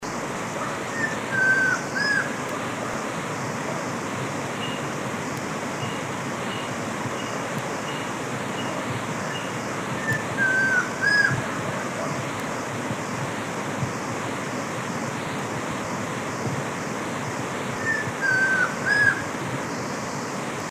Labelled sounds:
Chestnut-crowned Antpitta (Grallaria ruficapilla)
- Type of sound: song
- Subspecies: ruficapilla
- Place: Pichincha: Loma Bahamonte, Chiriboga road, Ecuador
- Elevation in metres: 2900
- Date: 1983-10-20